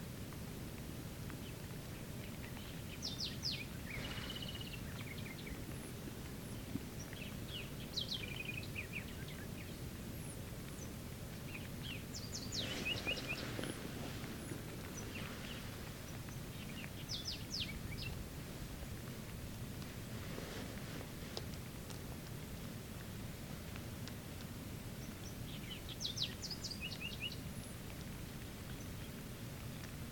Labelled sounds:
House Wren (Troglodytes aedon)
- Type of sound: song
- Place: El Calvario, Meta, Colombia
- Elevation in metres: 2700
- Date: 2019-01-24 08:30